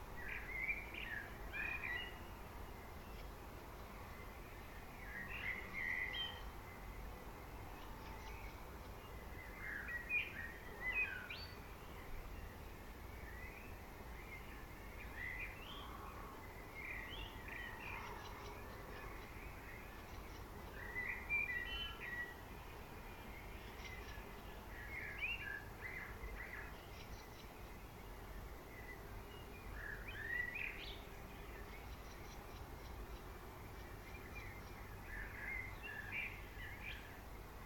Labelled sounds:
Common Blackbird (Turdus merula)
- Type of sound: song
- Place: Region Hannover (near Uetze), Niedersachsen, Germany
- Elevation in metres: 60
- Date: 2021-03-17 07:30
- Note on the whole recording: Morning chorus at home